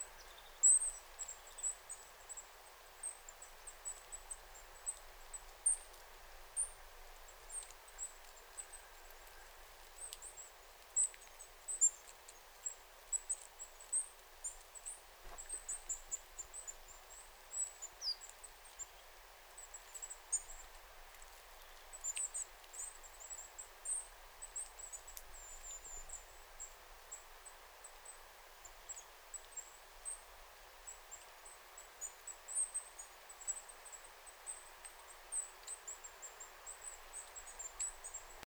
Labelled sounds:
Coal Tit (Periparus ater)
- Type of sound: call